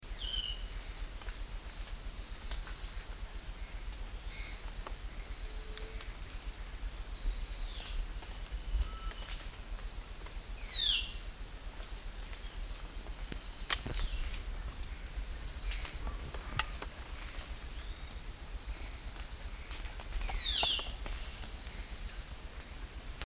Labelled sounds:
Band-tailed Manakin (Pipra fasciicauda)
- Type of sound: song
- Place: Cristalino Jungle Lodge, MT, Brazil
- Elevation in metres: 240
- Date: 2004-04-28
- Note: Previously published on AVoCet as AV9325. Certainty: 100%. ID determined by: seen. GPS: Google Earth